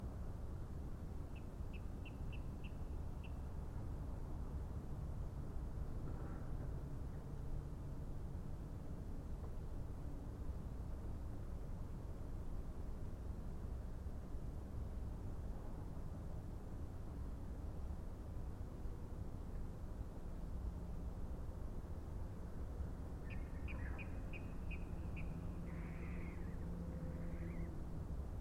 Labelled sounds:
Water Rail (Rallus aquaticus)
- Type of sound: nocturnal flight call
- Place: Fléron, Liège, Wallonie, Belgium
- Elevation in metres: 200
- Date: 2022-05-10 02:12
- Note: Ick-ick-ick